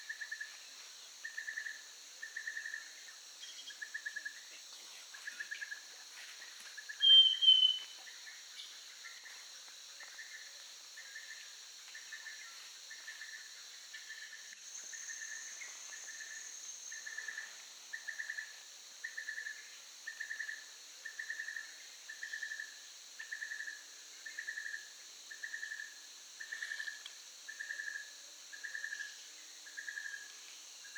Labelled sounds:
Green Hylia (Hylia prasina)
- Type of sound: song